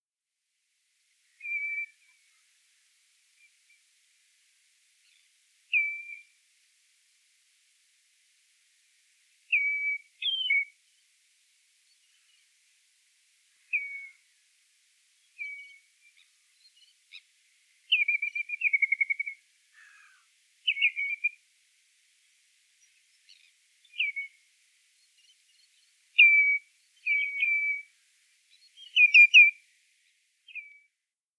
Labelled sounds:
Common Redshank (Tringa totanus)
- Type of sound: call
- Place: La Guérinière, Vendée, Pays de la Loire, France
- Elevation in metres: 0
- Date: 2016-08-01 20:36